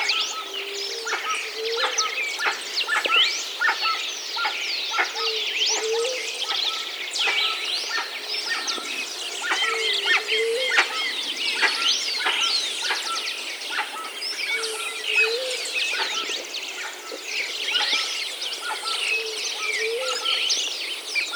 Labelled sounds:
Yungas Guan (Penelope bridgesi)
- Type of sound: call